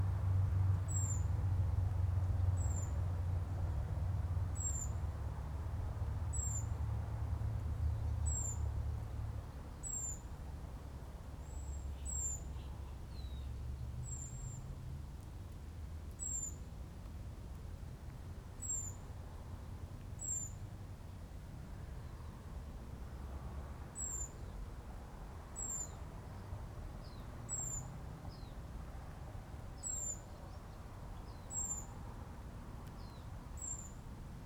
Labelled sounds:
Cedar Waxwing (Bombycilla cedrorum)
- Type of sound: alarm call
- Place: Arcata, Humboldt County, California, United States
- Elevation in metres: 10
- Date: 2015-08-28 19:07